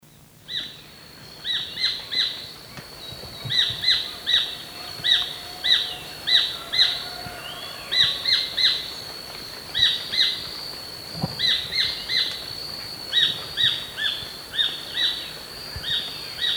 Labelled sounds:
Black-billed Treehunter (Thripadectes melanorhynchus)
- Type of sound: song
- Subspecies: melanorhynchus
- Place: Napo: 3 km NW Guagua Sumaco, Ecuador
- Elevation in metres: 1260
- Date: 2002-03-19 06:12